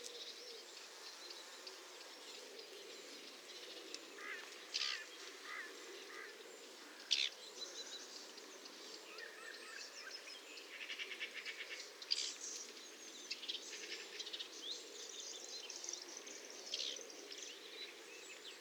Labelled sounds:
Melodious Warbler (Hippolais polyglotta)